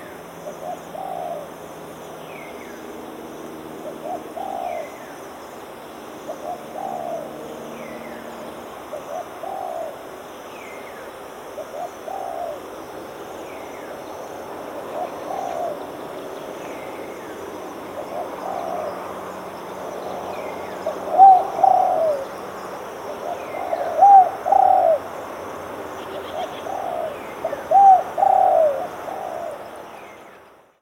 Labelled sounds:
Spotted Dove (Spilopelia chinensis)
- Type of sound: song